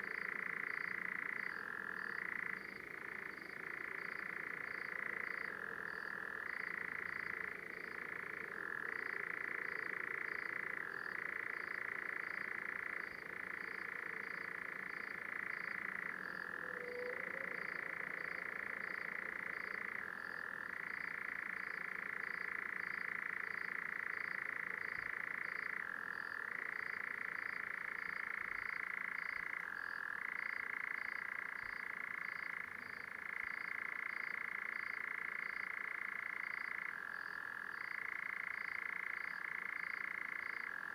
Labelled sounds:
European Nightjar (Caprimulgus europaeus)
- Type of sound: song